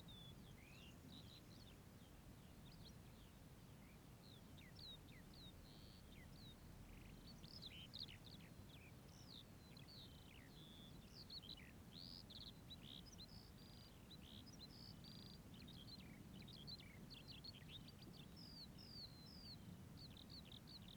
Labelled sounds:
Eurasian Skylark (Alauda arvensis)
- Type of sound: song